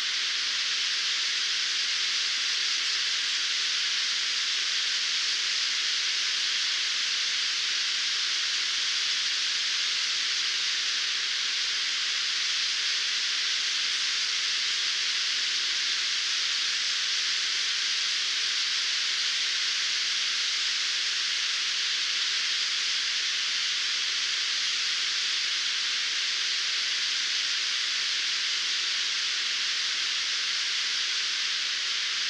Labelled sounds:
Brambling (Fringilla montifringilla)
- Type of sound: call